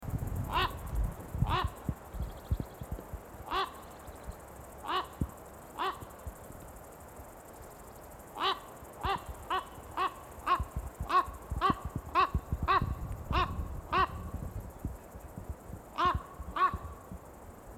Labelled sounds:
Northern Raven (Corvus corax)
- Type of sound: song
- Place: Sierra de Béjar (near Candelario), Salamanca, Castilla y León, Spain
- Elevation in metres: 1400
- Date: 2022-07-17 11:00